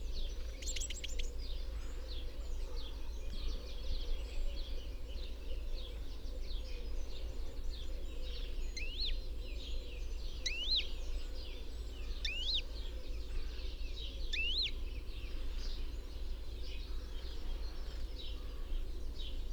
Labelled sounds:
Western Bonelli's Warbler (Phylloscopus bonelli)